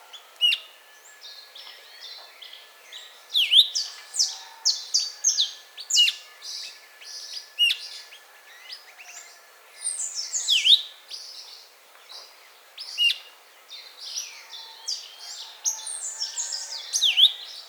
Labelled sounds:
Thick-billed Euphonia (Euphonia laniirostris)
- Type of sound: call
- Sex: male
- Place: Mana Dulce, Cundinamarca, Colombia
- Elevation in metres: 380
- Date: 2020-03-24 14:30